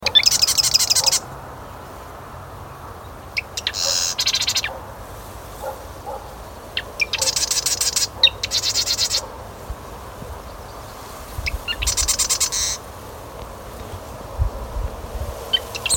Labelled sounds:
Marsh Wren (Cistothorus palustris)
- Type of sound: song
- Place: Cloverdale, Tillamook County, Oregon, United States
- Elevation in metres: 0
- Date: 2022-06-12 16:30